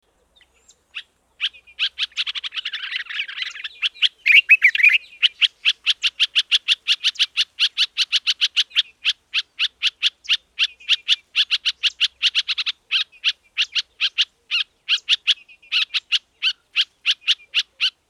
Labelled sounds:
Common Bulbul (Pycnonotus barbatus)
- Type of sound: call, song
- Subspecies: schoanus
- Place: Lake Awassa, Ethiopia
- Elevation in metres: 1700
- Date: 2015-01-09 06:30
- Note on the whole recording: songs and calls from a pair of birds aggressively interacting in a row of planted junipers near the edge of the lake